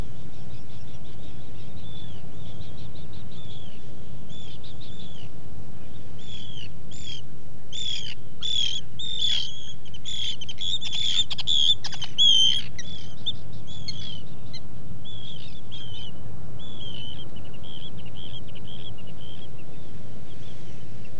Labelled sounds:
Arctic Tern (Sterna paradisaea)
- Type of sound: flight call
- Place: Carne, Wexford, County Wexford, Ireland
- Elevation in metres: 0
- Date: 2022-07-18 07:30